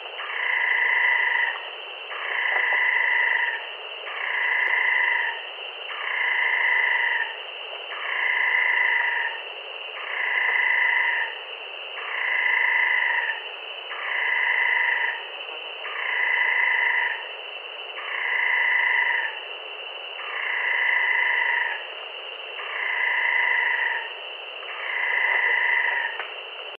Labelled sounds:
Stiles's Tapaculo (Scytalopus stilesi)
- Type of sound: song